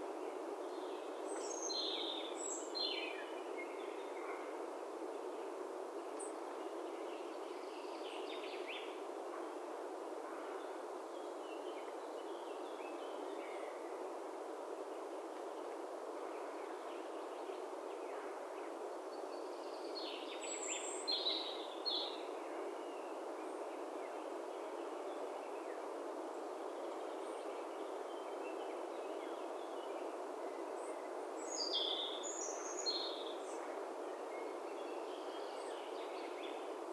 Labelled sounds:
European Robin (Erithacus rubecula)
- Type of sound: song